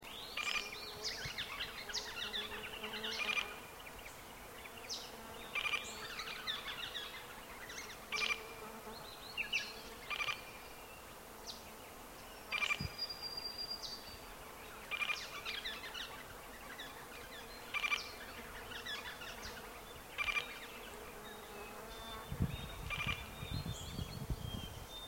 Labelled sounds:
Red-capped Parrot (Purpureicephalus spurius)
- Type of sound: flight call, song
- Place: Woogenellup, Western Australia, Australia
- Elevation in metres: 260
- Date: 2012-10-24 9:55
- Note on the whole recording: Unmodified; Jarrah forest; in canopy; performing a display while making this vocalization (but I didn't describe it in my notes- sorry); flight calls come in after my voice